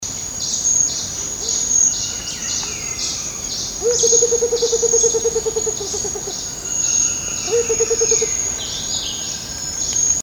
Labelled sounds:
Whooping Motmot (Momotus subrufescens)
- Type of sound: song
- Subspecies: argenticinctus
- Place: Manabí: Reserva Lalo Loor, stream, Ecuador
- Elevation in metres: 75
- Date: 2023-10-24 06:13